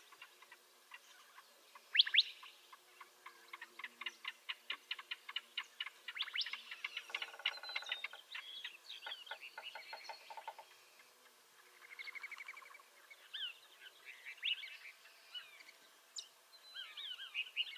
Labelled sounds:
Curve-billed Thrasher (Toxostoma curvirostre)
- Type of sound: call